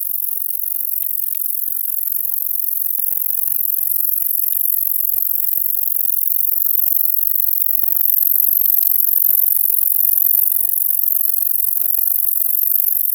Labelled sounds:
Large Saw-tailed Bush-cricket (Polysarcus denticauda)
- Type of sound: calling song
- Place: Arrondissement de Narbonne (near Tuchan), Aude, Occitanie, France
- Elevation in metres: 850
- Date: 2023-07-11 09:30